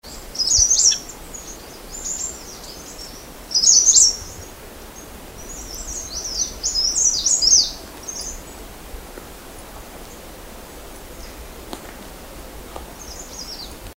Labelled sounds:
Grey-hooded Warbler (Phylloscopus xanthoschistos)
- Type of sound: song
- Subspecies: xanthoschistos
- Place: Pangot pine forest, Uttarakhand, India
- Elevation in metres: 2200
- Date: 2011-03-02
- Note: The most common Phylloscopus up here